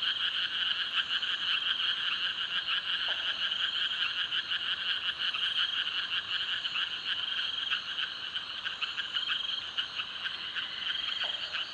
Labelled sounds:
Broad-palmed Frog (Litoria latopalmata)
- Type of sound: advertisement call